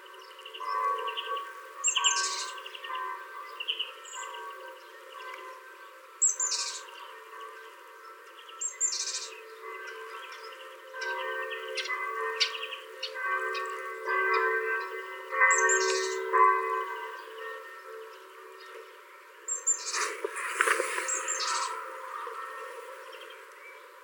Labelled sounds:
European Greenfinch (Chloris chloris)